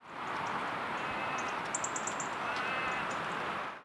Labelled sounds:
Little Egret (Egretta garzetta)
- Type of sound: call
- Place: PN Ria Formosa, Lacém, Tavira, Faro, Portugal
- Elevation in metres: 0
- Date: 2019-10-27 07:28